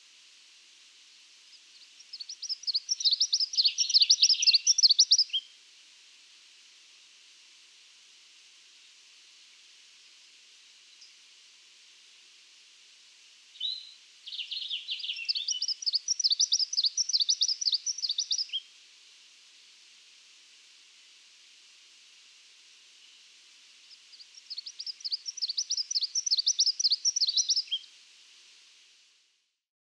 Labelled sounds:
Victorin's Warbler (Cryptillas victorini)